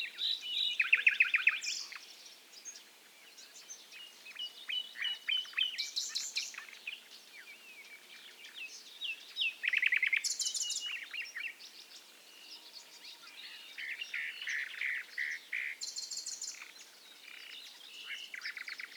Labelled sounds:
Common Nightingale (Luscinia megarhynchos)
- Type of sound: song